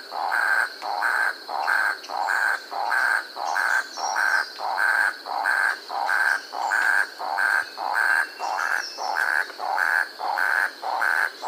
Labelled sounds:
White-striped Forest Rail (Rallicula leucospila)
- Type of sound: song